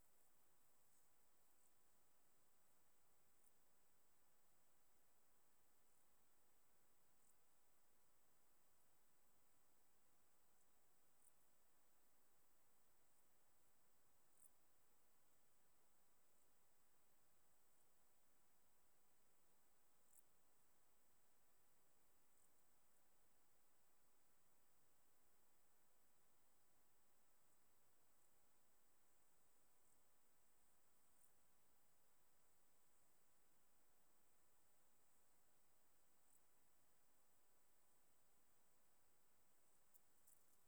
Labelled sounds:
Stal's Saddle Bush-cricket (Lluciapomaresius stalii)
- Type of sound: calling song